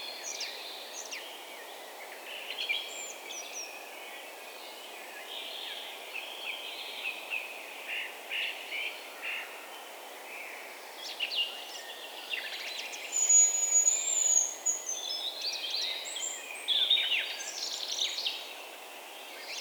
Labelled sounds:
Hazel Grouse (Tetrastes bonasia)
- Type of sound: song